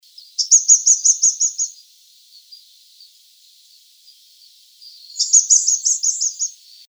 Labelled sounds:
Cryptic Warbler (Cryptosylvicola randrianasoloi)
- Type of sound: song
- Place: Ranomafana National Park, Vohiparara, Madagascar
- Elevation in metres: 950
- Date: 2012-11-13